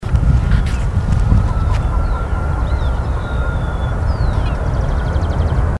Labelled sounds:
Bare-faced Ibis (Phimosus infuscatus)
- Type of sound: song
- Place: Humedal Jaboque, ciudad de Bogota, Colombia
- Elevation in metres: 2300
- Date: 2011-10-28 08:00